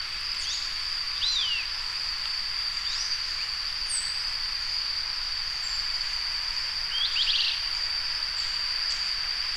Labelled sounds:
Long-tailed Tyrant (Colonia colonus)
- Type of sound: song
- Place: Angra dos Reis, Rio de Janeiro, Brazil
- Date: 2004-07-25 16:00
- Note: ID certainty 100%. (Archiv. tape 324 side A track 41 seq. A)